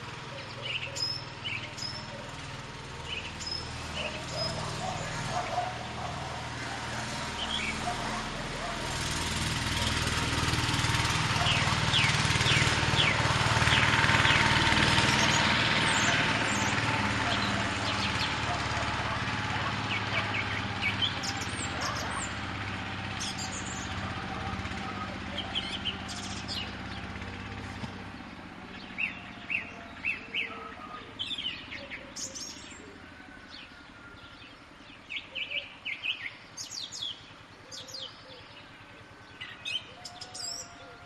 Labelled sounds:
Song Thrush (Turdus philomelos)
- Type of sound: song